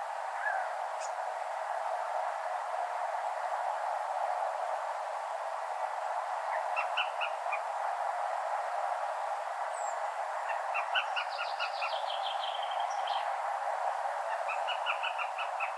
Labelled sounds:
Eurasian Jay (Garrulus glandarius)
- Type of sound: call